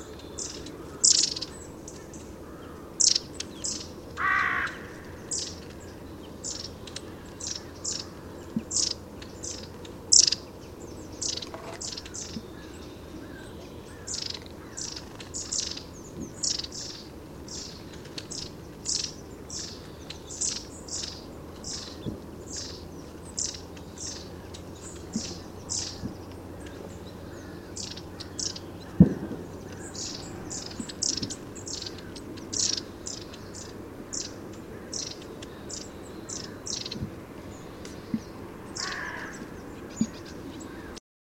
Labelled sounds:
Long-tailed Tit (Aegithalos caudatus)